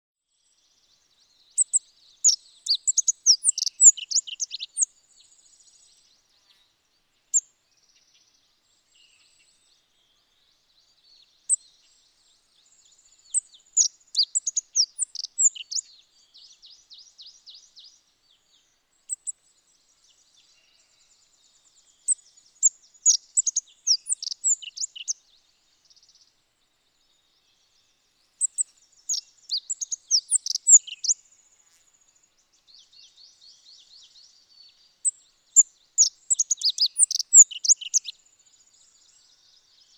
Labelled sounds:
Rock Bunting (Emberiza cia)